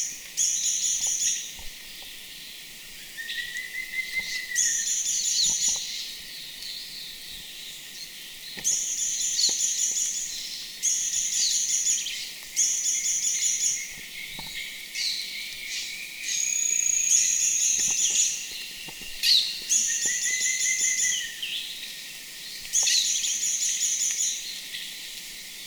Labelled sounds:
White-throated Hummingbird (Leucochloris albicollis)
- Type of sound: song